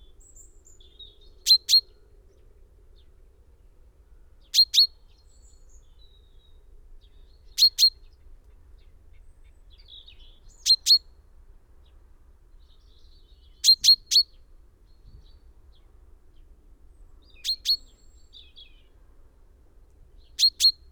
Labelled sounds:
Common Chaffinch (Fringilla coelebs)